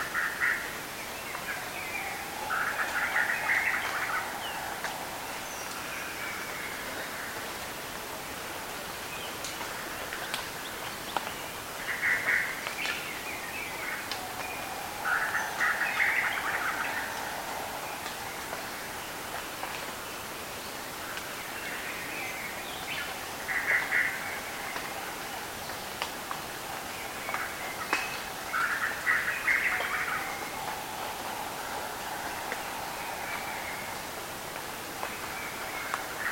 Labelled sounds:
Little Greenbul (Eurillas virens)
- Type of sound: song